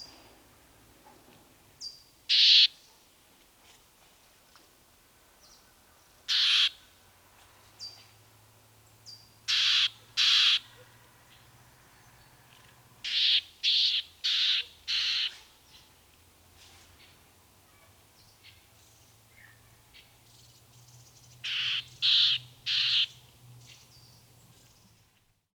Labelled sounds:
Algerian Nuthatch (Sitta ledanti)
- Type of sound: call